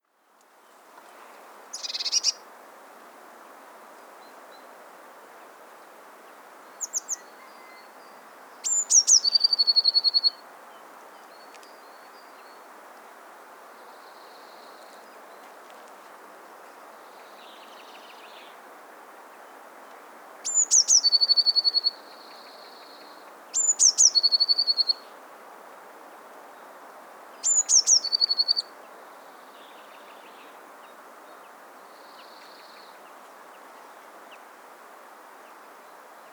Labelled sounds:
Eurasian Blue Tit (Cyanistes caeruleus)
- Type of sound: call, song
- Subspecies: caeruleus
- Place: Mercantour National Park (near Breil-sur-Roya), Alpes-Maritimes, Provence-Alpes-Côte d'Azur, France
- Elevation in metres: 460
- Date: 2015-04-06 10:00
- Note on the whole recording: High pass filter (1500HZ, 6dB)